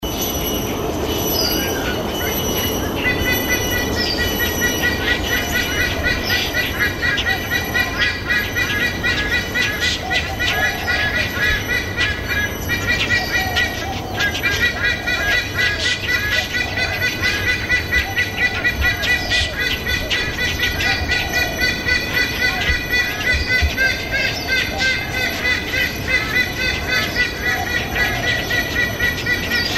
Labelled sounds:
White-bellied Sea Eagle (Haliaeetus leucogaster)
- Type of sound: call
- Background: Spotted Dove (Streptopelia chinensis), Dollarbird (Eurystomus orientalis), Asian glossy starling (Aplonis panayensis)
- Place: Woodleigh Park, Singapore
- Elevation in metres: 30
- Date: 2016-10-01 17:30
- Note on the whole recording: There was probably two white bellied sea eagles making loud calls from the upper branches of tall albizia trees